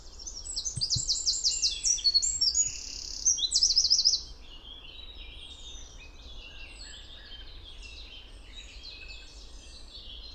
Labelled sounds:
Eurasian Wren (Troglodytes troglodytes)
- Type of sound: song
- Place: Etang du rupt near La Chapelle-sur-Erdre, Loire-Atlantique, Pays de la Loire, France
- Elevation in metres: 20
- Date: 2022-05-04 07:59